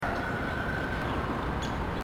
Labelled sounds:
Downy Woodpecker (Dryobates pubescens)
- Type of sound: call
- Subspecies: medianus
- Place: Central Park, New York city, USA, United States
- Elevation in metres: 20
- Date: 2019-10-23 13:30
- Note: A bird calling twice before flying away